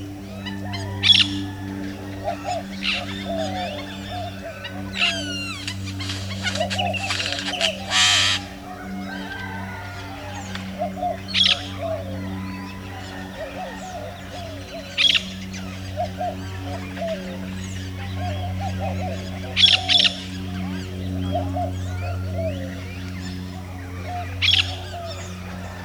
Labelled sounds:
White-crowned Parrot (Pionus senilis)
- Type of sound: flight call
- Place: Chomes, Puntarenas, Costa Rica
- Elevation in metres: 0
- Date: 2017-01-24 06:00